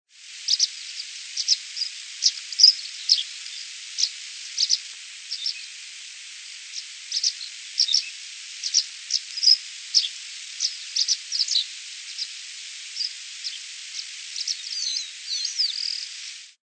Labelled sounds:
Hellmayr's Pipit (Anthus hellmayri)
- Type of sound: call
- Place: El Infiernillo, Tafi del Valle, Tucuman, Argentina
- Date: 2000-02-01